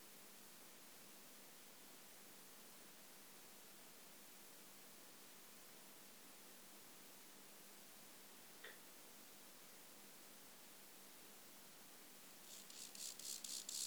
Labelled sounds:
Chorthippus mollis
- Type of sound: calling song